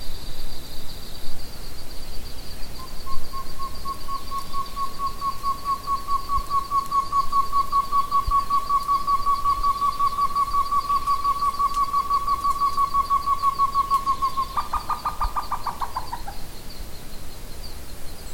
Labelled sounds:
Short-tailed Antthrush (Chamaeza campanisona)
- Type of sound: song
- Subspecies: campanisona
- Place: Poções, Bahia, Brazil
- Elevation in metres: 1000
- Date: 2018-09-16 10:00